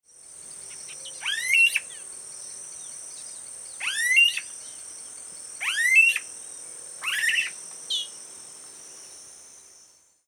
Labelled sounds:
Smooth-billed Ani (Crotophaga ani)
- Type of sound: call
- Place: French Guiana awala-Yalimapo, digue, French Guiana
- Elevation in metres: 1
- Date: 2010-08-07